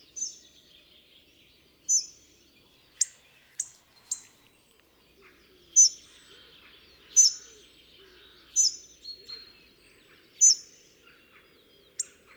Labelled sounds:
Hawfinch (Coccothraustes coccothraustes)
- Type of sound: call, song
- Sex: male
- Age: adult
- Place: Helgøya, Ringsaker, Hedmark, Norway
- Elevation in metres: 280
- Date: 2022-04-15 09:00